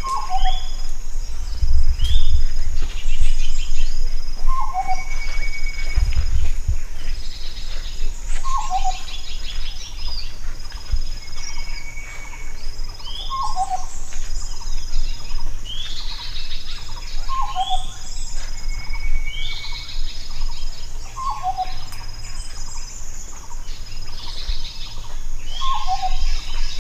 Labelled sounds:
Large Scimitar Babbler (Erythrogenys hypoleucos)
- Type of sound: call